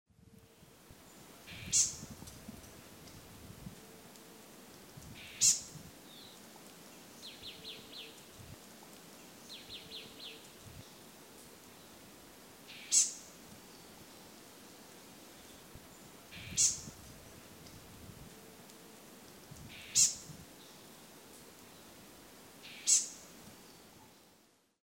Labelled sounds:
House Wren (Troglodytes aedon)
- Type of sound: call
- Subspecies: albicans
- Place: Reserva Natural La Ceiba (Zapotillo - Loja) Cabeza de Toro, Ecuador
- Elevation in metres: 460
- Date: 2014-02-15 07:30